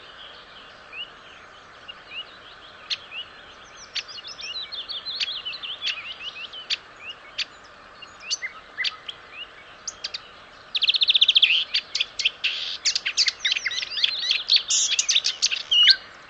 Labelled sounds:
Marsh Warbler (Acrocephalus palustris)
- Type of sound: song